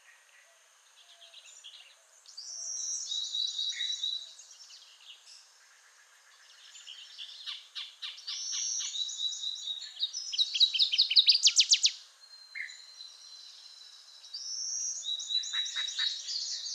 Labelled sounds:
Northern Waterthrush (Parkesia noveboracensis)